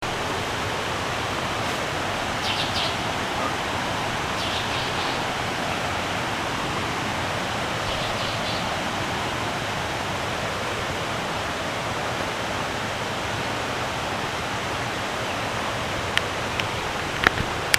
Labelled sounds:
Tahiti Monarch (Pomarea nigra)
- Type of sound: call, song
- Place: Pomarea Preserve, Tahiti, French Polynesia, France
- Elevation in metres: 200
- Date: 2011-02-15 11:00
- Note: towards end. This is one of the rare colonies left. in a a beautiful narrow canyon with a noisy stream